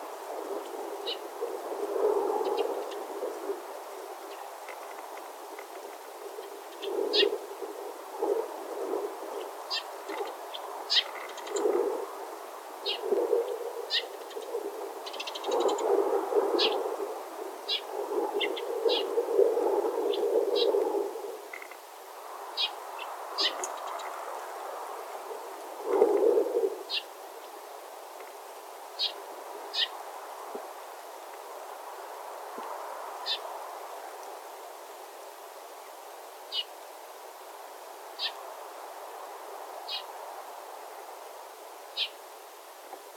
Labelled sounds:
Eurasian Tree Sparrow (Passer montanus)